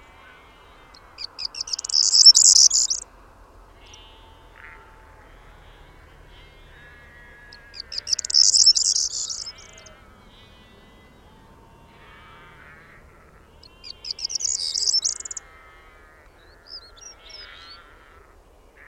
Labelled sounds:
Corn Bunting (Emberiza calandra)
- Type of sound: song